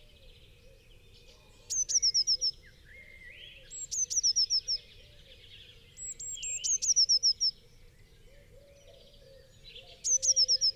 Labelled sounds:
Eurasian Blue Tit (Cyanistes caeruleus)
- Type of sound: song